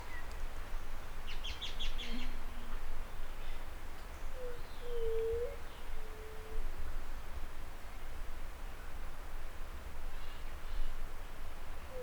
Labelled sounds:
Fuscous Flycatcher (Cnemotriccus fuscatus)
- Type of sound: call
- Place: Barba Azul Nature Reserve, Beni, Bolivia
- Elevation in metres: 160
- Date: 2015-07-17 08:12
- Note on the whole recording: In understory of a palm forest island